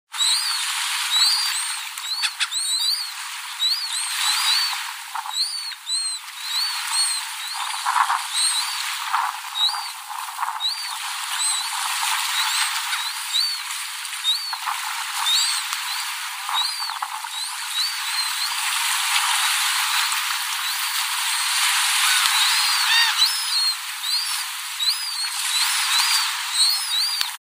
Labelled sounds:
Laughing Gull (Leucophaeus atricilla)
- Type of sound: begging call, call
- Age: adult, juvenile
- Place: Lewes, Sussex County, Delaware, United States
- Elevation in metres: 0
- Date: 2016-08-03 08:00
- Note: Adult and three begging juveniles. Filtered and amplified